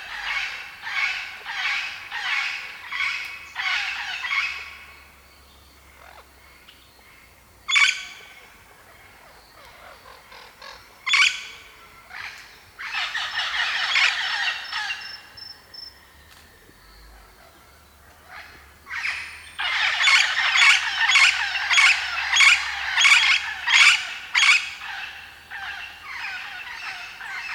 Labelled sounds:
Orange-winged Amazon (Amazona amazonica)
- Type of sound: song